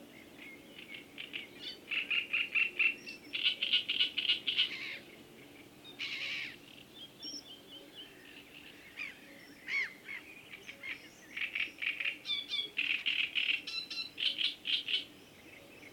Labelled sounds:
Great Reed Warbler (Acrocephalus arundinaceus)
- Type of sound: song
- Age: adult
- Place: Gmina Osieczna (near Zgliniec), Kościan County, Greater Poland Voivodeship, Poland
- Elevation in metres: 70
- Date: 2022-05-29 20:53
- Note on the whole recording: Fish pond complex. Bird singing from a small reed bed. No edit